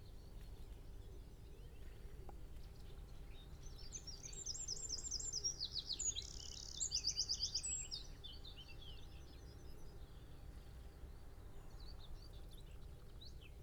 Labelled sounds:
Lesser Whitethroat (Curruca curruca)